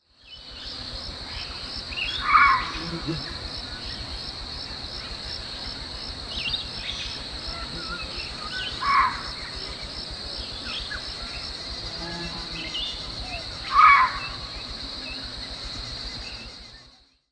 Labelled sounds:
Brown Falcon (Falco berigora)
- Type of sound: call
- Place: Artemis Station, Queensland, Australia
- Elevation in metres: 110
- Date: 2018-08-28 17:30